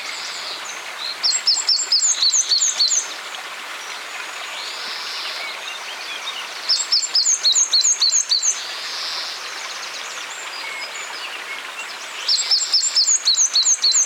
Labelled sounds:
Coal Tit (Periparus ater)
- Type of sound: song